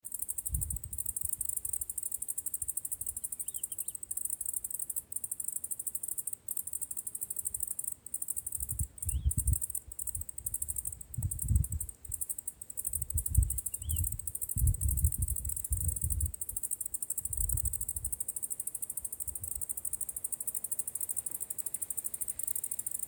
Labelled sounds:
Great Green Bush-cricket (Tettigonia viridissima)
- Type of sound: calling song
- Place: Tanoeiro, Castro Marim, Faro, Portugal
- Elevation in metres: 80
- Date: 2021-06-16 18:14